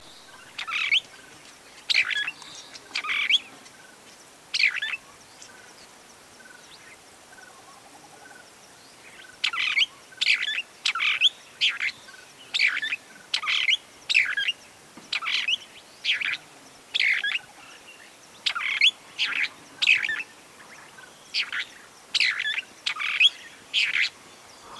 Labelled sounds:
Yellow-billed Shrike (Corvinella corvina)
- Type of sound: song
- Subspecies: togoensis
- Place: Stone Lodge, Shai Hills area, Greater Accra, Ghana
- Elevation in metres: 60
- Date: 2014-02-28 09:50
- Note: Recorded with an Olympus LS-11 and Sennheiser ME67